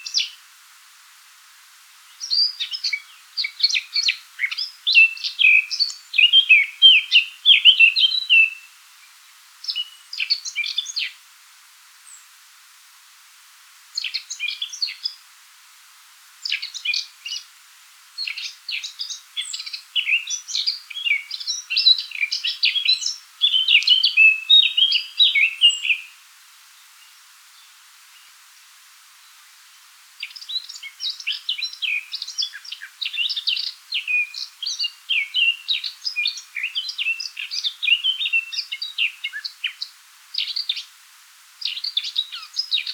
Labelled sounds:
Eurasian Blackcap (Sylvia atricapilla)